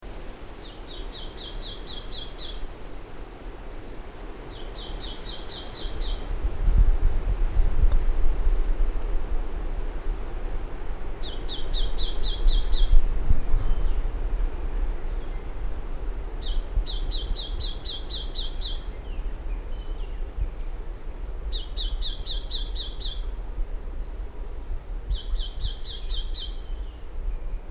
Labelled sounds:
Black-collared Apalis (Oreolais pulcher)
- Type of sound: song
- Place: Ngo-Ketunjia, Northwest, Cameroon
- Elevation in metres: 2302
- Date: 2012-11-20 08:00
- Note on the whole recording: One bird, from forest